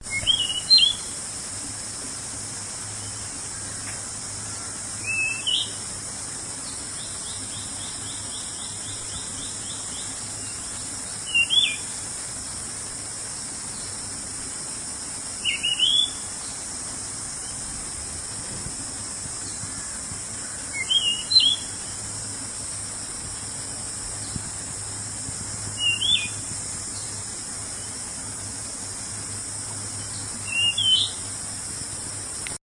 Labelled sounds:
Ryukyu Flycatcher (Ficedula owstoni)
- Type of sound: song
- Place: Kunigami-son, Okinawa-ken, Japan
- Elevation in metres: 160
- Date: 2011-09-10 08:00